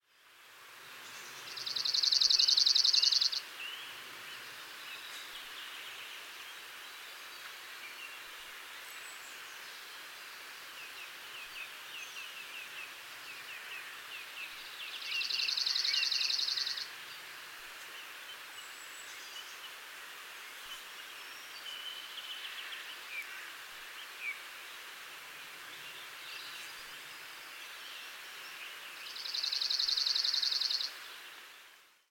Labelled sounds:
Cirl Bunting (Emberiza cirlus)
- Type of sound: song
- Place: Corenc, France
- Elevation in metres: 760
- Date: 2010-06-13 09:00